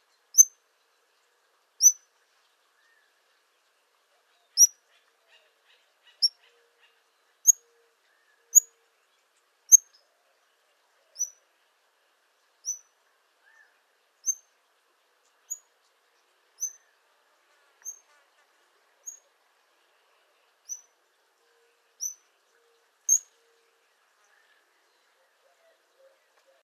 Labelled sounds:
Blue-throated Mountaingem (Lampornis clemenciae)
- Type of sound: song